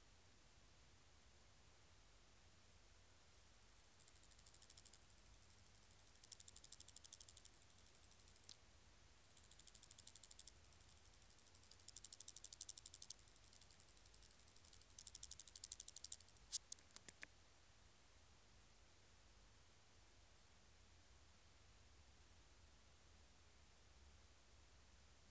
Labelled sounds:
Woodland Grasshopper (Omocestus rufipes)